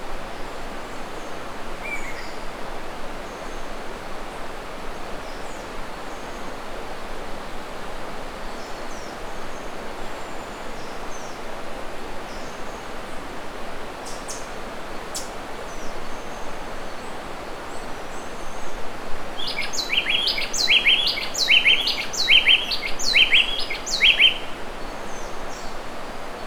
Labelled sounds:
Bay Wren (Cantorchilus nigricapillus)
- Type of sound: song